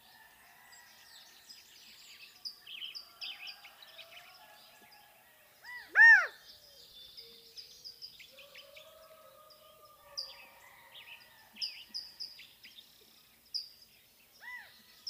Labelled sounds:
California Quail (Callipepla californica)